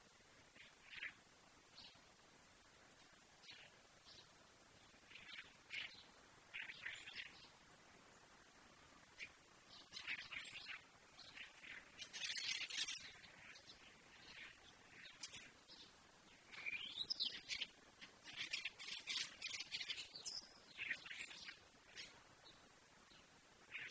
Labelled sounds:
Common Starling (Sturnus vulgaris)